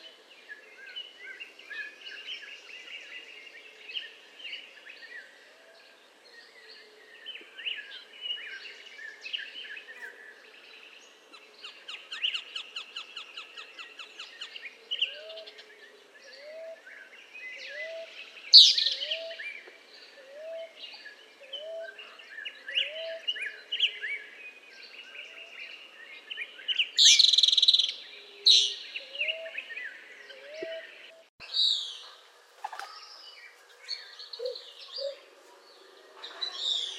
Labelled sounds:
Thick-billed Kingbird (Tyrannus crassirostris)
- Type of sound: call